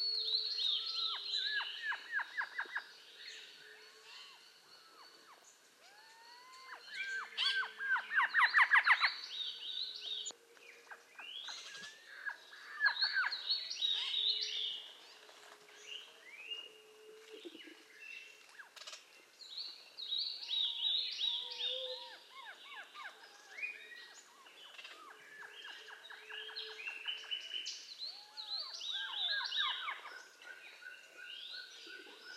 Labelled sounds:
Red-breasted Chat (Granatellus venustus)
- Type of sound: song